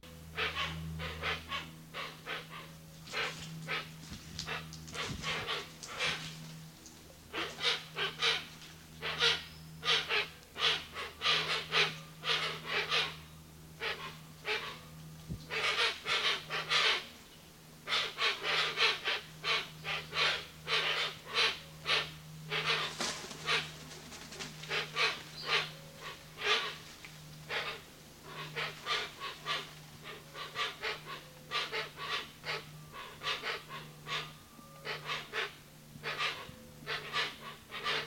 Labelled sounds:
Hoatzin (Opisthocomus hoazin)
- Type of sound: song
- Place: Meta, Guamal, Hacienda Mozambique, Colombia
- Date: 1994-09-20